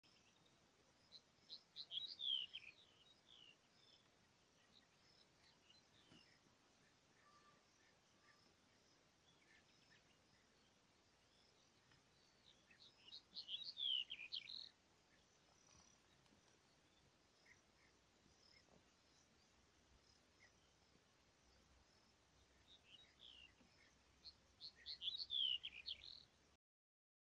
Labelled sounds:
Black-headed Bunting (Emberiza melanocephala)
- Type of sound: song
- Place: Municipality of Negotin (near Mokranje), Borski okrug, Serbia
- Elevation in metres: 40
- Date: 2018-05-15 12:30